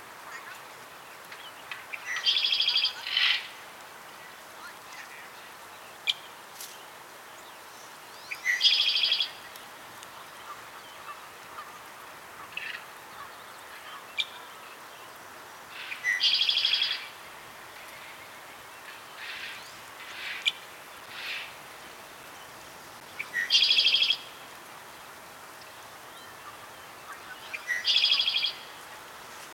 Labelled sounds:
Red-winged Blackbird (Agelaius phoeniceus)